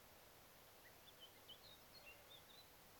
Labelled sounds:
Eurasian Blackcap (Sylvia atricapilla)
- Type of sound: song
- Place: Minnertsga, Waadhoeke, Friesland, Netherlands
- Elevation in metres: 0
- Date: 2021-04-17 02:30